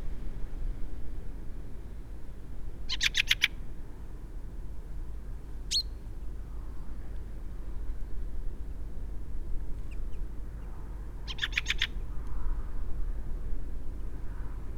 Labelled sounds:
Fieldfare (Turdus pilaris)
- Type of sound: call